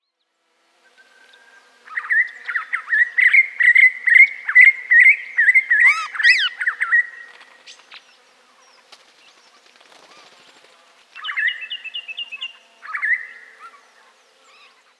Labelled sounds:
Striped Honeyeater (Plectorhyncha lanceolata)
- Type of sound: song
- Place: Gluepot, South Australia, Australia
- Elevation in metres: 70
- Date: 2016-09-01 08:30